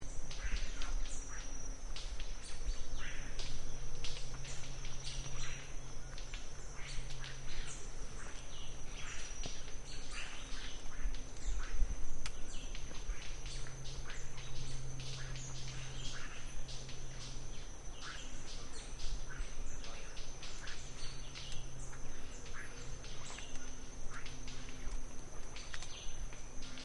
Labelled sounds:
White-bearded Manakin (Manacus manacus)
- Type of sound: lek snaps
- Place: Reserva Ecológica de Guapi Açu (REGUA), RJ, Brazil
- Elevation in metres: 30
- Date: 2011-12-07 08:26
- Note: Mechanically produced wing snaps, fairly distant. Recorded from the footpaths that encircle the large wetlands on the main reserve grounds